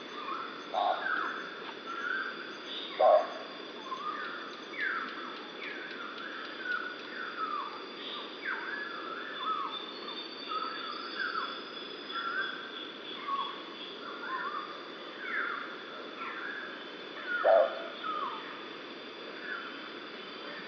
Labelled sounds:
Moluccan Scops Owl (Otus magicus)
- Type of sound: call
- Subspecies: morotensis
- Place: Primary hill forest, East Morotai, Morotai Island, North Maluku, Indonesia
- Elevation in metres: 450
- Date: 2017-07-13 04:00